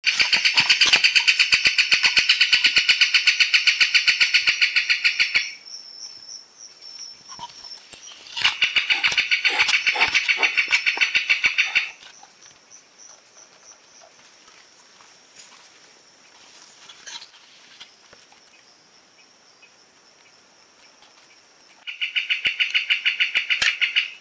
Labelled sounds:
Ringed Kingfisher (Megaceryle torquata)
- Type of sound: song
- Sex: male
- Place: Santa Rita do Novo Destino, Goiás, Chácara Jayrson, Brazil
- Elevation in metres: 500
- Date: 2018-03-17 09:20